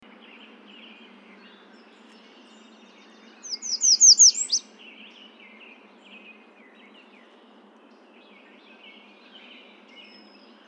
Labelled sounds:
American Redstart (Setophaga ruticilla)
- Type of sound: song
- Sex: male
- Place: Elsen's Hill, DuPage County, Illinois, United States
- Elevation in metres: 240
- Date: 2019-05-13 06:38